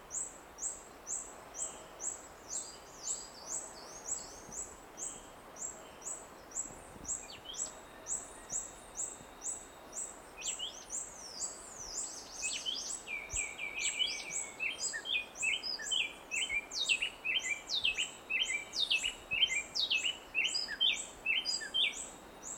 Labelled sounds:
White-throated Daggerbill (Schistes albogularis)
- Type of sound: song